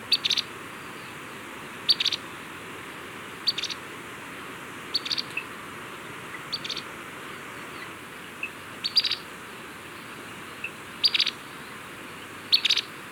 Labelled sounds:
White-throated Tyrannulet (Mecocerculus leucophrys)
- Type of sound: dawn song